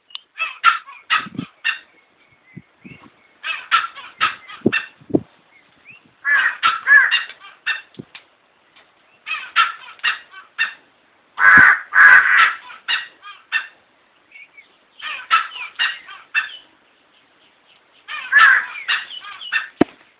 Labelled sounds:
Grey Junglefowl (Gallus sonneratii)
- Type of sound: Call
- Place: Anaikatti, Coimbatore, India
- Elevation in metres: 600
- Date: 2012-05-25
- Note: The male was emitting this call at an interval of 2 seconds for a total of about 3 min